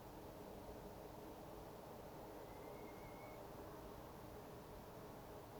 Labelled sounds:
Western Barn Owl (Tyto alba)
- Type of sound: nocturnal flight call
- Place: Great Britain (near Ashton-in-Makerfield), Greater Manchester, England, United Kingdom
- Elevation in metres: 50
- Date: 2021-04-19 23:36
- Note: recorded on unattended Olympus LS-P4 in suburban garden, amplified and noise reduction used